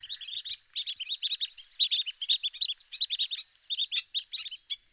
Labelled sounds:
Long-billed Dowitcher (Limnodromus scolopaceus)
- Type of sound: alarm call, call
- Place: Privanzas Los Mochis Ahome, Sinaloa, Mexico
- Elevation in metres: 10
- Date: 2019-08-03 08:30